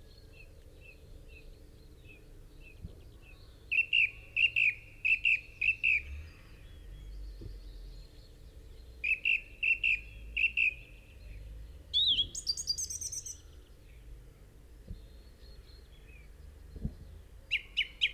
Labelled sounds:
Song Thrush (Turdus philomelos)
- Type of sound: song